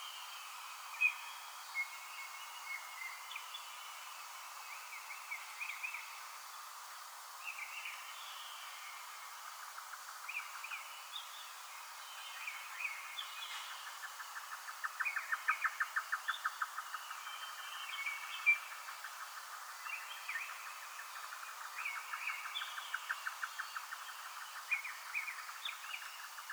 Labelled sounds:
Black-breasted Thrush (Turdus dissimilis)
- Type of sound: song